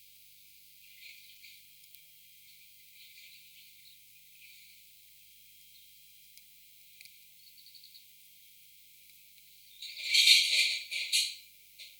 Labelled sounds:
Cyprian Plump Bush-cricket (Isophya mavromoustakisi)
- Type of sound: calling song